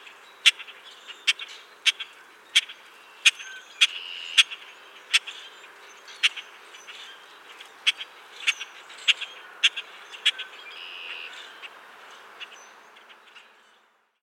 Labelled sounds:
Common Grackle (Quiscalus quiscula)
- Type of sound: call